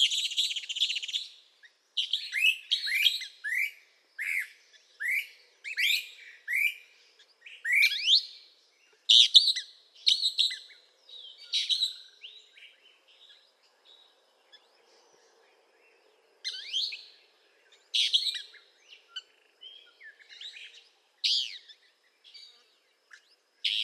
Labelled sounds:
Thick-billed Kingbird (Tyrannus crassirostris)
- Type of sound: call